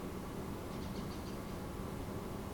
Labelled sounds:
Ring Ouzel (Turdus torquatus)
- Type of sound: nocturnal flight call
- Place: Lattes, Hérault, Occitanie, France
- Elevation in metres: 10
- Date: 2020-03-23 01:00